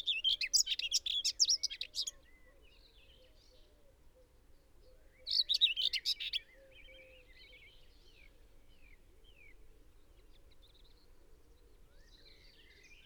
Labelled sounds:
Common Whitethroat (Curruca communis)
- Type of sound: song